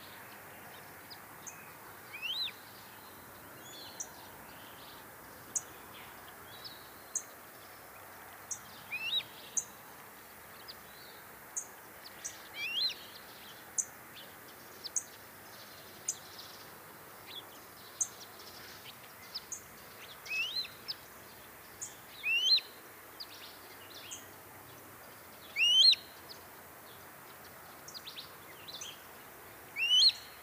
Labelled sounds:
Caspian Tern (Hydroprogne caspia)
- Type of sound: flight call